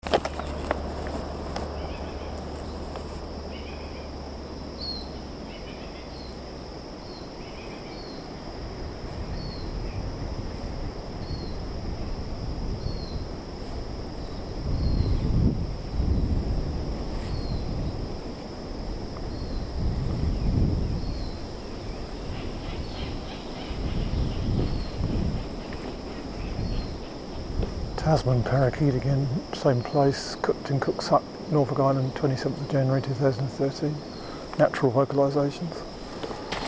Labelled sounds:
Norfolk Parakeet (Cyanoramphus cookii)
- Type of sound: call
- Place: Captain Cook Road, Australia
- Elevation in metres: 70
- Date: 2013-01-28 11:00